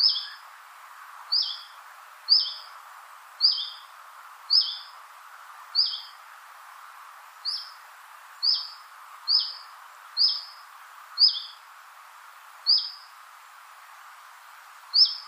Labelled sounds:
Common Chiffchaff (Phylloscopus collybita)
- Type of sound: call